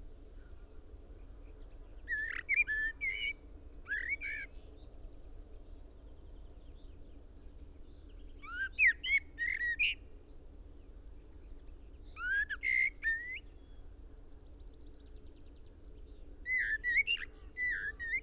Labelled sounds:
Common Blackbird (Turdus merula)
- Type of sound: song